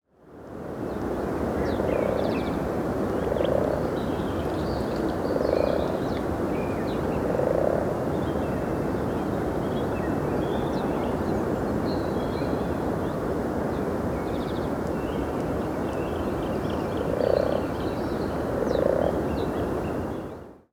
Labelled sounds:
Common Frog (Rana temporaria)
- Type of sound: advertisement call
- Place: Storsjödeltat, Ljungdalen Jämtland, Sweden
- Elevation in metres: 550
- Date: 2022-06-02 03:00